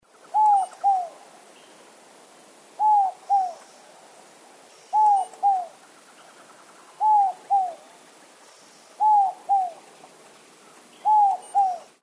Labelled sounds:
Inca Dove (Columbina inca)
- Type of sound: song
- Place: Intermezzo del Bosque, Nicaragua
- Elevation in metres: 500
- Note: no-hope'